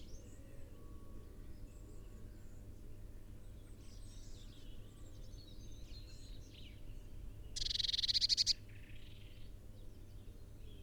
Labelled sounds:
Eurasian Blue Tit (Cyanistes caeruleus)
- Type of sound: call